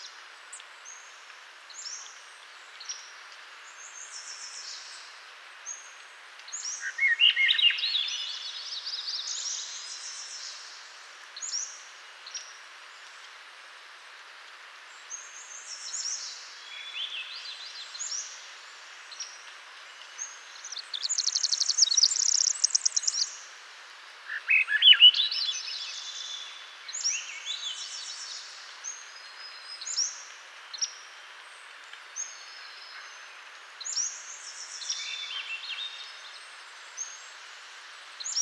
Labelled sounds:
Swainson's Thrush (Catharus ustulatus)